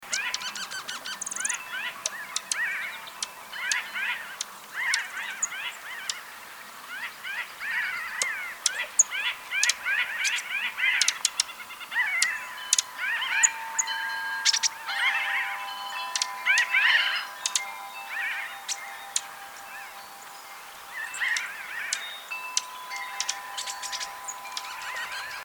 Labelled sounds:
Dark-eyed Junco (Junco hyemalis)
- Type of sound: call
- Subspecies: caniceps
- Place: Pinon, Chaffee Co, Colorado, United States
- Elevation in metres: 2300
- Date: 2015-04-20 12:15